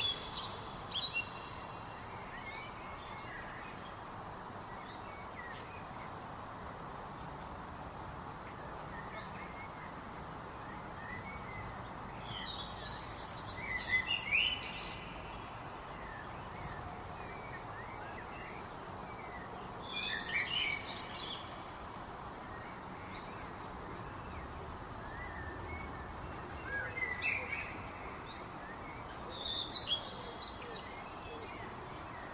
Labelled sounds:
Common Redstart (Phoenicurus phoenicurus)
- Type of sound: song